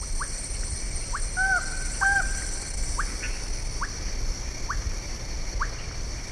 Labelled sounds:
Lined Forest Falcon (Micrastur gilvicollis)
- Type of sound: song
- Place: Lower escalera, Bolivar 200 -, Venezuela
- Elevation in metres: 1000
- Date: 1994-10-22 05:30